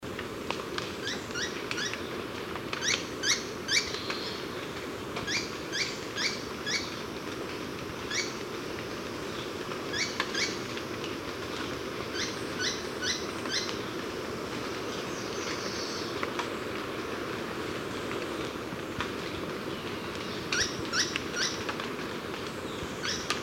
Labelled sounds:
Buff-throated Tody-Tyrant (Hemitriccus rufigularis)
- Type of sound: call
- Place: Napo: 13 km SE San Rafael, Ecuador
- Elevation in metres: 1200
- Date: 1990-11-02